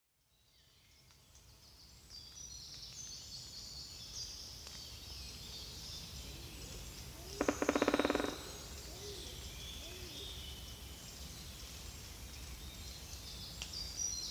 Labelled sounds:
Great Spotted Woodpecker (Dendrocopos major)
- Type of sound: drumming
- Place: Watermael-Boitsfort, Bruxelles, Belgium
- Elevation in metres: 110
- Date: 2016-06-05 11:00
- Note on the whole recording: Record with smartphone Samsung S4 + appli RecForge Audacity (Normalisation) Drumming on dead beech